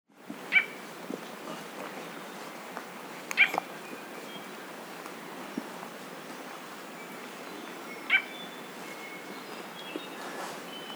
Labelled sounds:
Blue-crowned Chlorophonia (Chlorophonia occipitalis)
- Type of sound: call
- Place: 3.5 km southwest of La Esperanza, Oaxaca, Mexico
- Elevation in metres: 1800
- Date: 2017-12-23 08:30